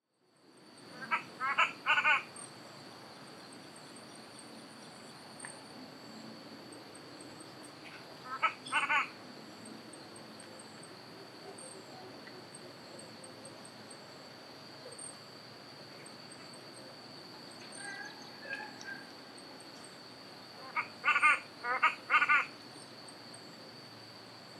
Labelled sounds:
Cotton Pygmy Goose (Nettapus coromandelianus)
- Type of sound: call
- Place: Nong Yao, Tha Ngon, Vientiane Prefecture, Laos
- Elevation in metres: 180
- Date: 2021-07-25 08:00
- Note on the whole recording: Pair flying around over the lake while calling near breeding site